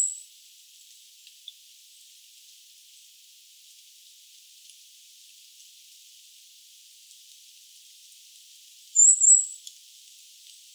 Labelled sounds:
Goldcrest (Regulus regulus)
- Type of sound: call